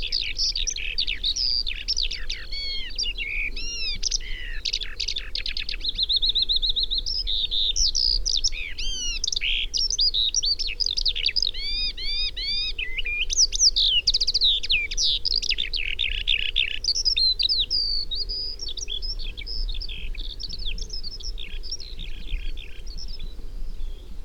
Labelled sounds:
Eurasian Skylark (Alauda arvensis)
- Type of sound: song